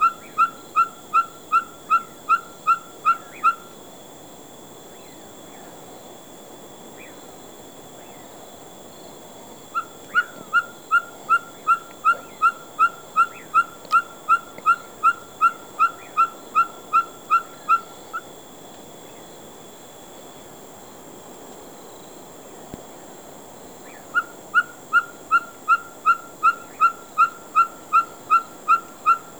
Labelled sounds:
Ferruginous Pygmy Owl (Glaucidium brasilianum)
- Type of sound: call